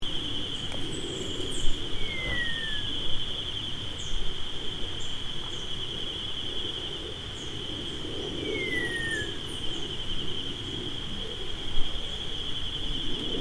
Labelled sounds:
Black-winged Saltator (Saltator atripennis)
- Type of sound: song
- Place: Andes, Heliconia, Antioquia, Colombia
- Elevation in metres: 1900
- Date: 2017-07-02 07:00
- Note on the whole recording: Male foraging at understory different from the individual on XC494289. In this case from a different perch. Third cut